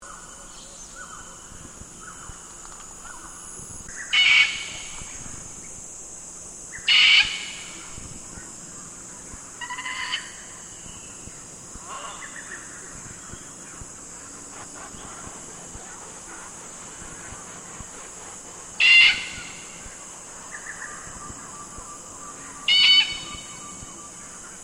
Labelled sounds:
Sulphur-crested Cockatoo (Cacatua galerita)
- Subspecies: triton
- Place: Mile 38, Freeport, Mimika, Papua, Indonesia
- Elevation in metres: 200
- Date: 2000-08-06 15:00